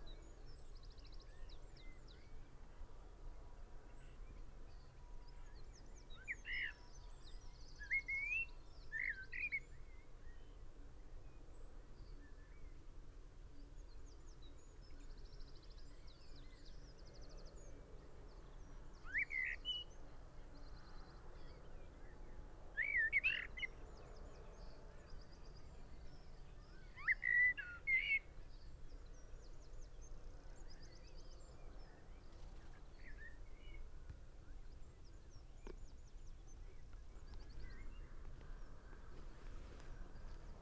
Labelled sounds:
Common Blackbird (Turdus merula)
- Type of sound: song